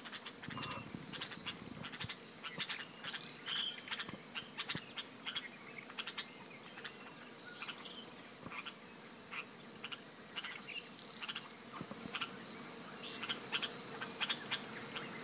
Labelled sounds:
Red-vented Bulbul (Pycnonotus cafer)
- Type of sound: call, song
- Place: Waialua, Honolulu County, Hawaii, United States
- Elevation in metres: 650
- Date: 2017-01-17 06:51